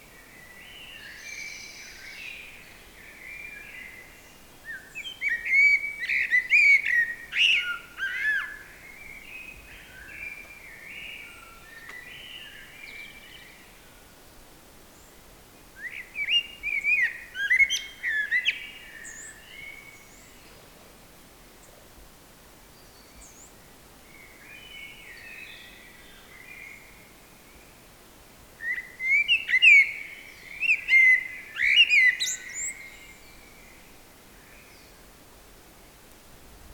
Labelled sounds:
Common Blackbird (Turdus merula)
- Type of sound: song